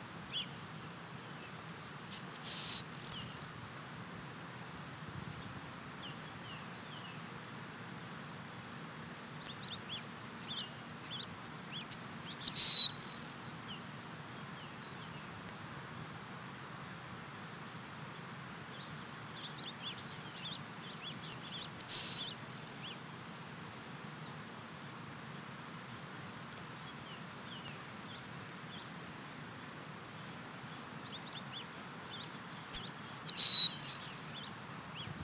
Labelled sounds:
Grassland Sparrow (Ammodramus humeralis)
- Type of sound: song